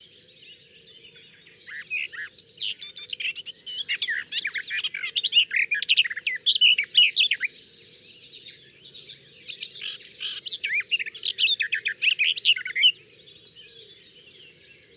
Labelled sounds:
Garden Warbler (Sylvia borin)
- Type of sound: song
- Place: Wheldrake Ings NR, York, England, United Kingdom
- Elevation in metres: 10
- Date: 2021-06-08 04:30
- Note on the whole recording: song, unmodified